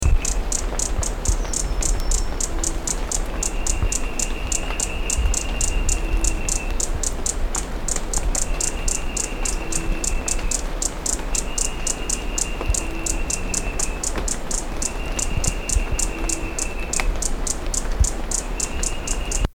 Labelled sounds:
Speckled Hummingbird (Adelomyia melanogenys)
- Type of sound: song
- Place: El Chaco, Ecuador
- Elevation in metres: 1500
- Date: 2005-02-28 15:00